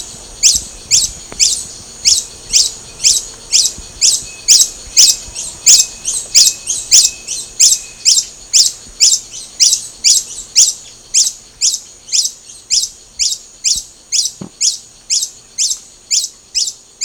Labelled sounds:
Long-billed Hermit (Phaethornis longirostris)
- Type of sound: song